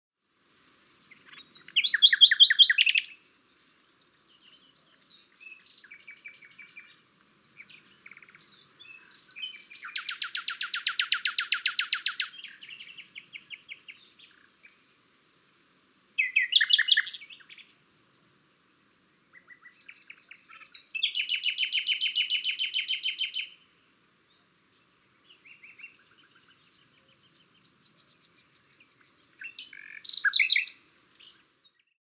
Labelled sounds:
Common Nightingale (Luscinia megarhynchos)
- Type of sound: song
- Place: Le Chaffaut-Saint-Jurson, Alpes-de-Haute-Provence, Provence-Alpes-Côte d'Azur, France
- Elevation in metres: 550
- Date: 2011-05-16